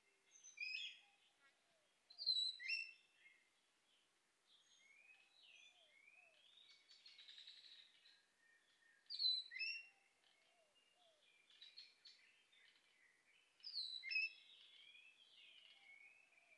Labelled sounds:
Red-billed Blue Magpie (Urocissa erythroryncha)
- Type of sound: call